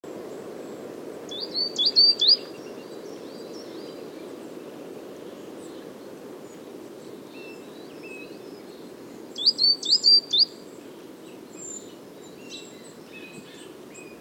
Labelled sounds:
Coal Tit (Periparus ater)
- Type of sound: song
- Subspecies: sardus
- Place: Forêt Communale de Casamaccioli, Casamaccioli, Haute-Corse, Corsica, France
- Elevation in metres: 1450
- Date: 2009-07-05 06:40
- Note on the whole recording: song of a male in a mixed flock of Coal Tits, Corsican Nuthatchs and Treecreepers